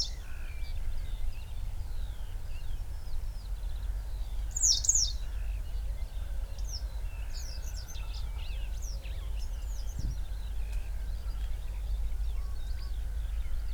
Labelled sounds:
Western Yellow Wagtail (Motacilla flava)